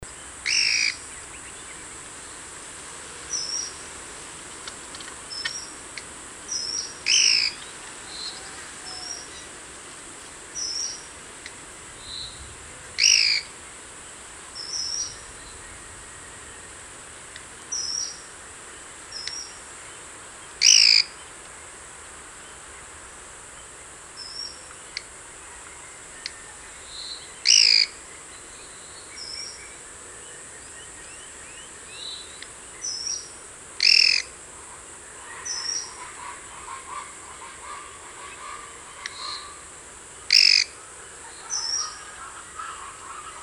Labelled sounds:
Pale-eyed Pygmy Tyrant (Atalotriccus pilaris)
- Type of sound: call
- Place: La Reserva, Hueso de Vaca, Santa Catalina, Bolívar, Colombia
- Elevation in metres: 20
- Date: 2019-06-04 14:09